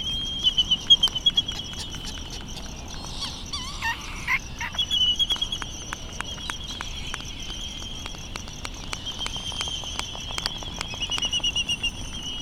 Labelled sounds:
Laysan Albatross (Phoebastria immutabilis)